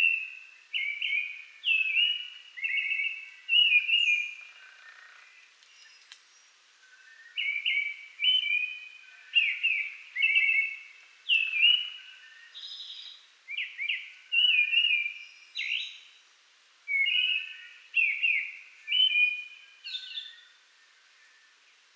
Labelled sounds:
White-throated Thrush (Turdus assimilis)
- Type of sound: song